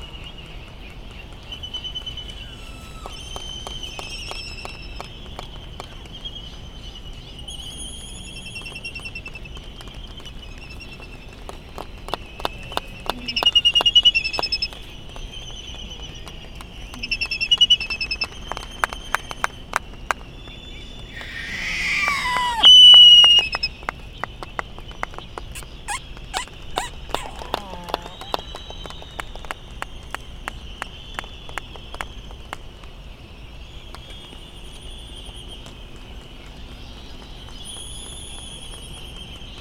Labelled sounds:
Laysan Albatross (Phoebastria immutabilis)